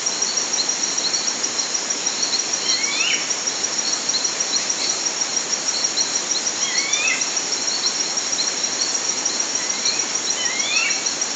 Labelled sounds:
Spectacled Thrush (Turdus nudigenis)
- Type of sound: call